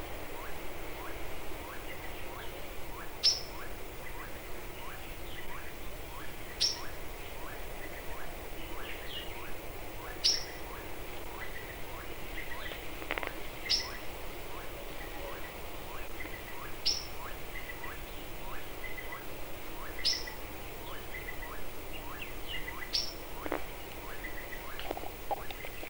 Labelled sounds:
Orinoco Saltator (Saltator orenocensis)
- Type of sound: Call